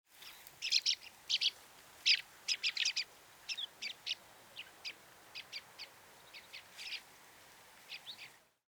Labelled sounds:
Mongolian Short-toed Lark (Calandrella dukhunensis)
- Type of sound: flight call
- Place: Shahe Reservoir, Beijing, China
- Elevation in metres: 40
- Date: 2020-04-11 18:30